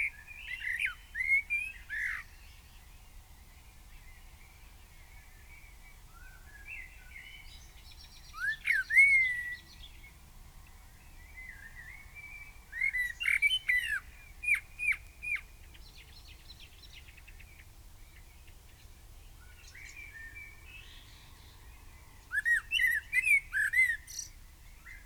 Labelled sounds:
Common Blackbird (Turdus merula)
- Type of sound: song